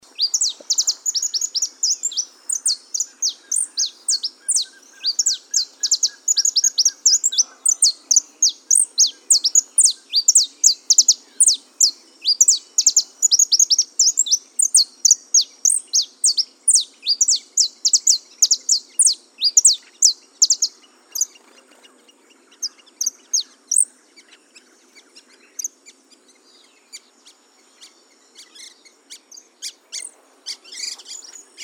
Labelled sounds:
Saffron Finch (Sicalis flaveola)
- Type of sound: dawn song
- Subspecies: pelzelni
- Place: 10 km S Pocone on Transpantaneira, Mato Grosso, Brazil
- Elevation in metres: 115
- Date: 2011-02-23 05:40
- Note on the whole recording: Natural song at dawn from a male sitting on a child's merry-go-round, then down to ground to forage on grass seeds (while still singing). At end, a physical fight on ground between it and another male, after which this male flew off